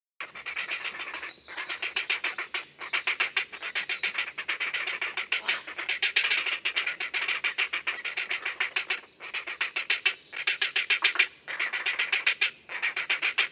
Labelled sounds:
Grey Heron (Ardea cinerea)
- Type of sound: begging call, call
- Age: nestling
- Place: Isle of Mull, Scotland, United Kingdom
- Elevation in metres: 20
- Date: 2002-06-03 08:30
- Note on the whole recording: young fed in nest